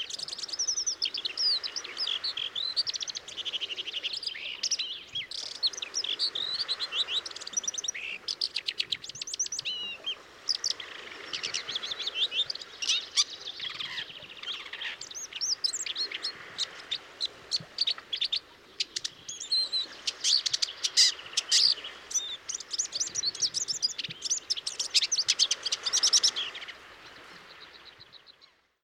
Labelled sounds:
Red-backed Shrike (Lanius collurio)